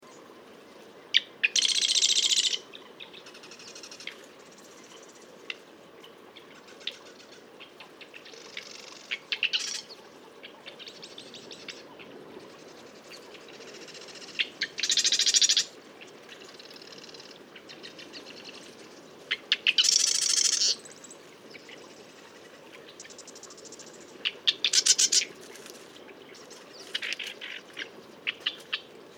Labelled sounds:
Marsh Wren (Cistothorus palustris)
- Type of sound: call, song
- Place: Gray Lodge Wildlife Area, Butte County, California, United States
- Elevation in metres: 20
- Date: 2015-02-10 10:10